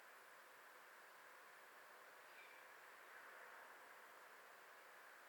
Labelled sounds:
Grey Heron (Ardea cinerea)
- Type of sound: nocturnal flight call
- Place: Traunstein (near Chieming), Oberbayern, Bayern, Germany
- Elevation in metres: 550
- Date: 2020-11-12 19:07